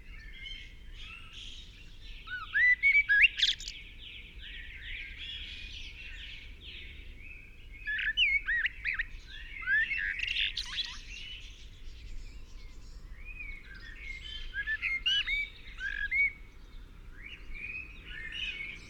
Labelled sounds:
Common Blackbird (Turdus merula)
- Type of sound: song